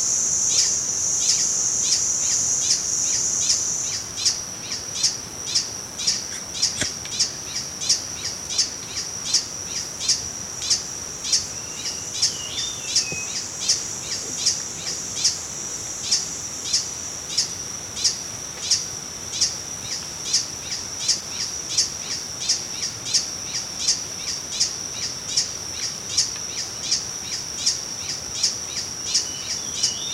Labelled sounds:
Green Hermit (Phaethornis guy)
- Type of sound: song